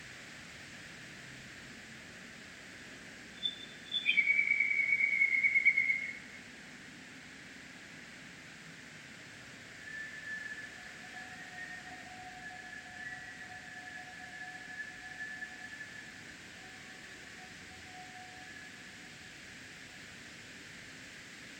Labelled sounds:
Little Grebe (Tachybaptus ruficollis)
- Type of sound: nocturnal flight call, song, subsong
- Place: Wzgórze św. Wojciecha (near Poznań), Poznań, wielkopolskie, Poland
- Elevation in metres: 70
- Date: 2021-04-14 23:00